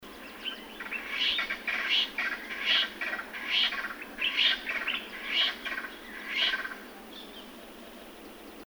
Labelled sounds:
Ahanta Spurfowl (Pternistis ahantensis)
- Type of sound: call
- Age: adult
- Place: Coagri, Quinhámel, Biombo, Guinea-Bissau
- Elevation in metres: 10
- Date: 2020-02-14 08:00
- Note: Captured in a recording caling Editing: High-pass filter, some amplification. Equipment: Olympus LS-12 digital recorder with internal microphone